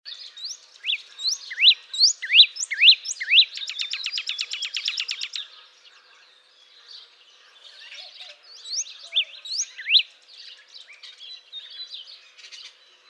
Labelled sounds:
Northern Cardinal (Cardinalis cardinalis)
- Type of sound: call, song
- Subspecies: affinis
- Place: Alamos, Sonora, Mexico
- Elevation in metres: 300
- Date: 2016-03-21 08:10
- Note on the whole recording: could be a bird recorded yesterday; interval altered at 0:30 by 15 minutes; from a conspicuous perch on a small tree